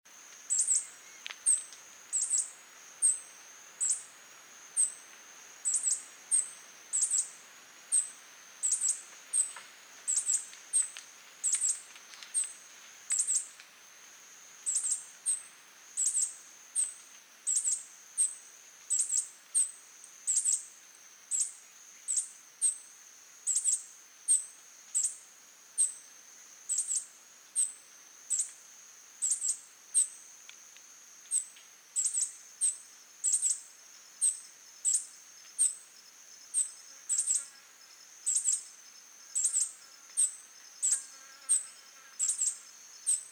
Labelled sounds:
Great-billed Hermit (Phaethornis malaris)
- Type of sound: song
- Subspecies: margarettae
- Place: Estação Ecológica de Murici, Murici, Alagoas, Brazil
- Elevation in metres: 540
- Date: 2007-12-09 13:25
- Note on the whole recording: DCB 599-5B, song natural, wing sound and call at 2:57 after play-back